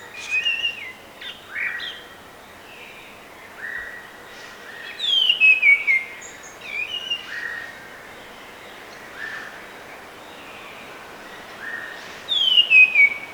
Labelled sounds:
Spotted Ground Thrush (Geokichla guttata)
- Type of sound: song